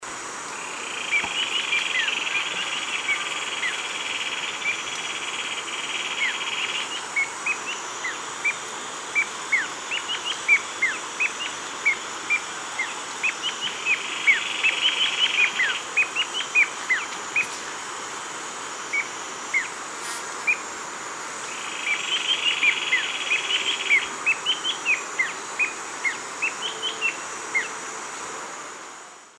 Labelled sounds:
Guianan Streaked Antwren (Myrmotherula surinamensis)
- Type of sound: call, song
- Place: Serra do Navio, AP, Brazil
- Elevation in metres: 125
- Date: 2000-12-01 10:47
- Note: Degraded terra firme forest, by river. Loudsong (rattle) by male and up and down 'stereotyped call' (see Isler et al. 1999) by female, after playback